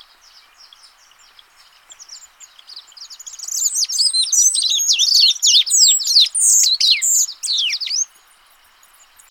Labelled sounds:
Pale-naped Brushfinch (Atlapetes pallidinucha)
- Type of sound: song
- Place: Morona-Santiago: upper Gualaceo-Limón road, Ecuador
- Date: 2011-01-01